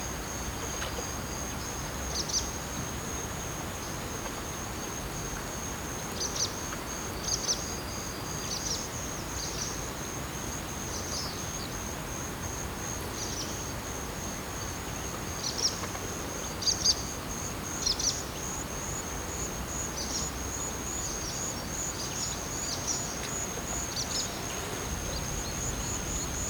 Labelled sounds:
Barn Swallow (Hirundo rustica)
- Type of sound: flight call
- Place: Mata Nacional das Dunas de Vila Real de Santo António (near Vila Real de Santo António), Vila Real de Santo António, Faro, Portugal
- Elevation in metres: 0
- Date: 2019-06-28 10:47